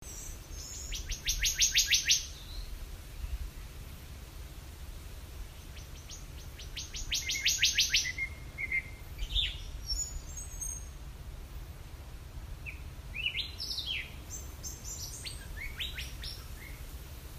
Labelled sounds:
Australian Golden Whistler (Pachycephala pectoralis)
- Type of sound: imitation, song, mimicry/imitation
- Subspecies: contempta
- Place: Lord Howe Island, New South Wales, Australia
- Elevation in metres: 10
- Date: 2017-10-16 11:00